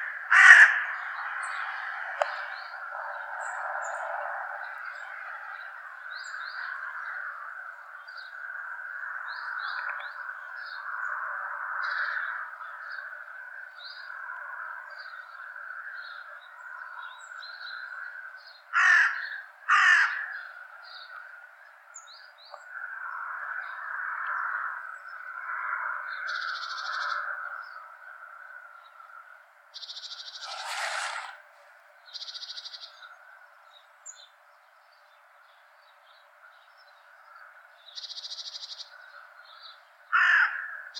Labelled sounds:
Carrion Crow (Corvus corone)
- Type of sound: call